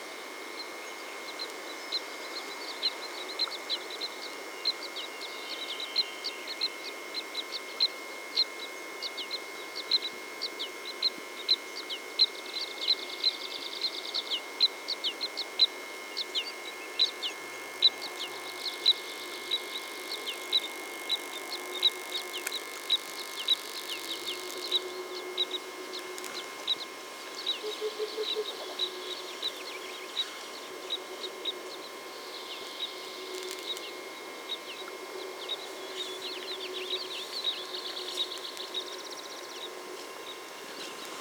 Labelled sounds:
Red Crossbill (Loxia curvirostra)
- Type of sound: flight call
- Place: Road to Teplie Ozera, Irkutsk Oblast, Russian Federation
- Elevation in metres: 480
- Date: 2019-06-21 05:00